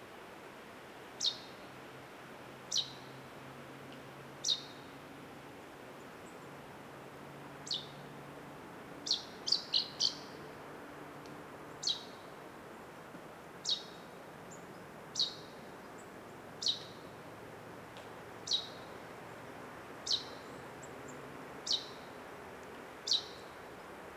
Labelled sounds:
Common Chaffinch (Fringilla coelebs)